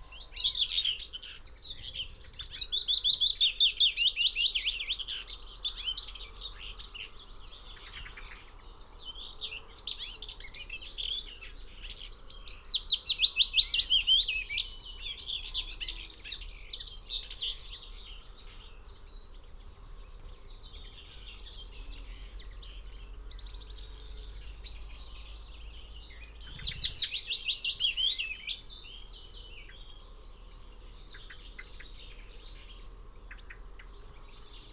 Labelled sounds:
Willow Warbler (Phylloscopus trochilus)
- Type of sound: song